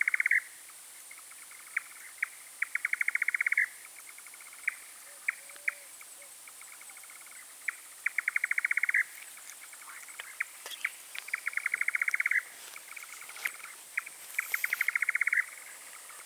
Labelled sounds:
Indian Nightjar (Caprimulgus asiaticus)
- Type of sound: song